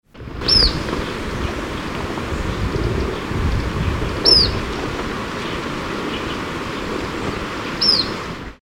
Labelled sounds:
Coopmans's Elaenia (Elaenia brachyptera)
- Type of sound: call, whistled call
- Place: Esmeraldas: 7 km WNW Lita, Ecuador
- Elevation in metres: 750
- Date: 1992-08-20 10:00